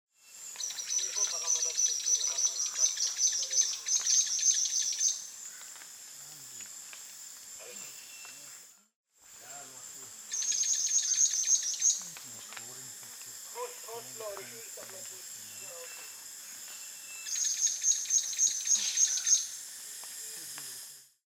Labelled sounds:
Edwards's Fig Parrot (Psittaculirostris edwardsii)
- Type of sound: Calls
- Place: Paupe, Frieda River, East Sepik Province, Papua New Guinea
- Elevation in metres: 75
- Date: 2010-06-03 08:00
- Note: At least two birds perched